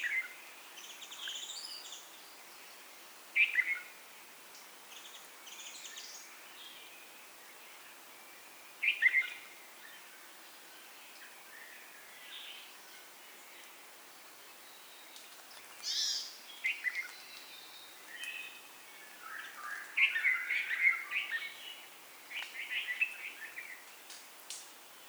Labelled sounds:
Red-vented Bulbul (Pycnonotus cafer)
- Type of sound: call